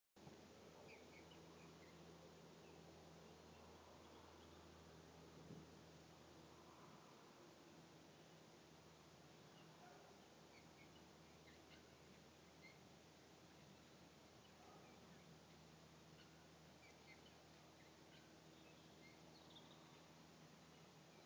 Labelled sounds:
Eurasian Bullfinch (Pyrrhula pyrrhula)
- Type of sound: song
- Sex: male
- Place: Rutland, England, United Kingdom
- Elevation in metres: 160
- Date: 2019-01-31 10:22
- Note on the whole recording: Unmodified recording of male singing from hedge at edge of wood; as usual the song is quiet; Great Tit singing in background